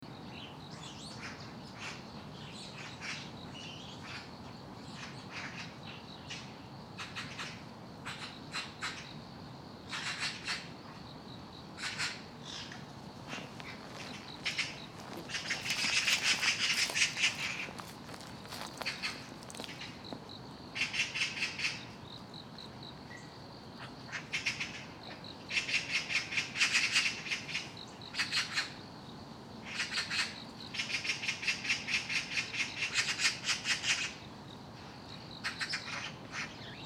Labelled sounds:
Oriental Magpie (Pica serica)
- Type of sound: call, song, subsong
- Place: Olympic Park, Beijing, China
- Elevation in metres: 40
- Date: 2022-09-21 07:00
- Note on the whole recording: weird call or song?always by a single bird on a branch Sony A10 + omni mics